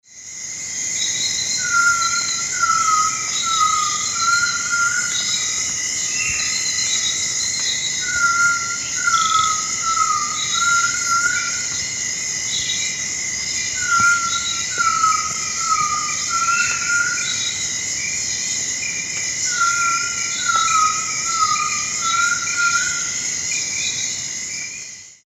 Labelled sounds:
Tawny-faced Quail (Rhynchortyx cinctus)
- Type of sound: song
- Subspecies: australis
- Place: Esmeraldas: right bank Rio Santiago, above Estero Pote 7 km E Playa de Oro, Ecuador
- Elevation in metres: 330
- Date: 1999-10-21 18:10